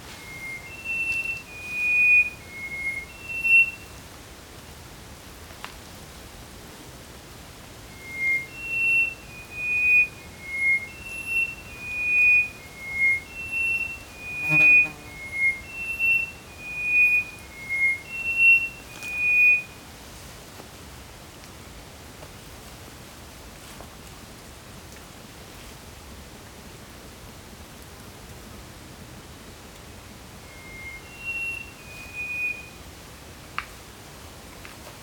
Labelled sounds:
Chestnut-breasted Wren (Cyphorhinus thoracicus)
- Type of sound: song